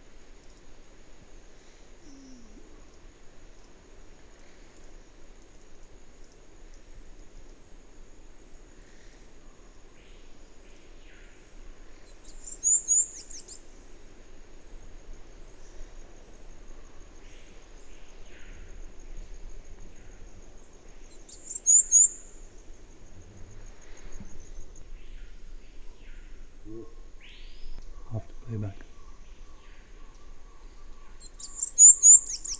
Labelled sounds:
Slate-colored Seedeater (Sporophila schistacea)
- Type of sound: song